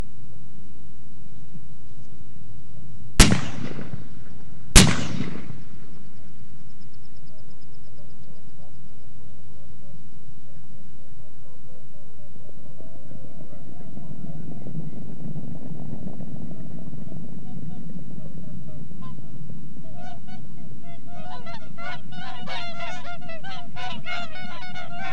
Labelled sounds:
Whooper Swan (Cygnus cygnus)
- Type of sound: flight call
- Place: Carne, Wexford, County Wexford, Ireland
- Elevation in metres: 0
- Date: 2022-10-12 19:40
- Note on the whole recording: Gunshots in a Special Protection Area (SPA - Birds Directive) - a common, and somehow legal issue at this and many other sites in Ireland. Annex I protected Whooper swans audibly panic and flee in reaction